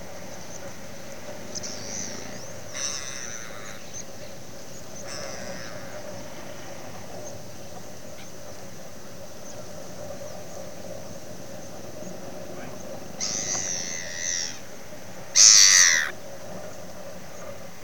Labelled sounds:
Black-headed Gull (Chroicocephalus ridibundus)
- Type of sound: flight call, nocturnal flight call
- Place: Ribes Roges, VNG, Catalunya, Spain
- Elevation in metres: 0
- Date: 2022-11-11 06:50
- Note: Catalan Coast